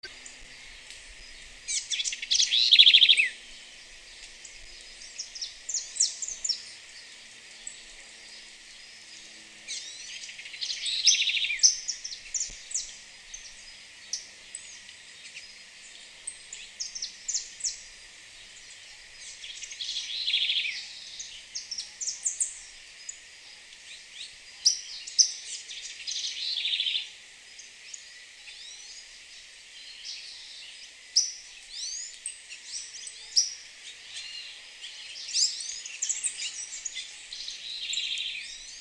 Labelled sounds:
House Wren (Troglodytes aedon)
- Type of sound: song
- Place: Bairro da Velha, Blumenau, Santa Catarina, Brazil
- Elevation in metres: 60
- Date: 2009-09-05